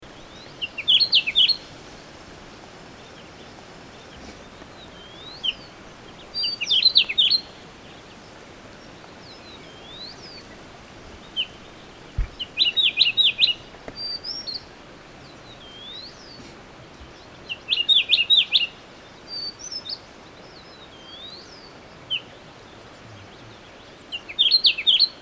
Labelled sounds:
Bianchi's Warbler (Phylloscopus valentini)
- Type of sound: call, song
- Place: location in Changqing nature reserve, Shaanxi, China
- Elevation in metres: 2340
- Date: 2012-06-23 09:05
- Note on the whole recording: The calls of this species, scattered on this track, are diagnostic